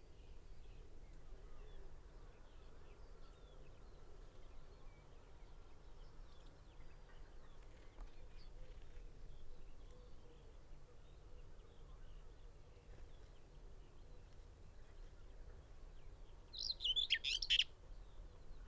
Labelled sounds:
Common Whitethroat (Curruca communis)
- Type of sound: song